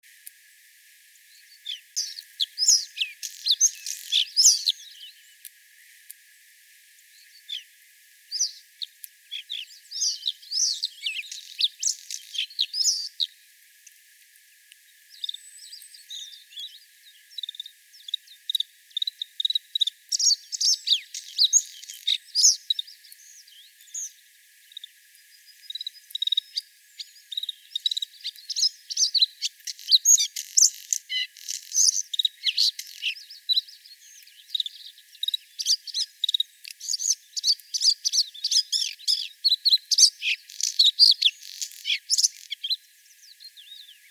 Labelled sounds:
Bluethroat (Luscinia svecica)
- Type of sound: song
- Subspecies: volgae
- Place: Urzhumskoye lesnichestvo, Zvenigovsky District, Mari El Republic, Russian Federation
- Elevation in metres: 70
- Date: 2014-04-19 08:00